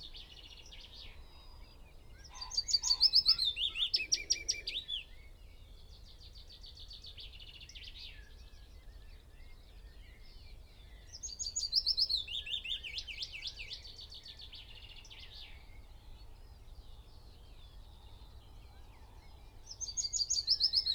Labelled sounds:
Willow Warbler (Phylloscopus trochilus)
- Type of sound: song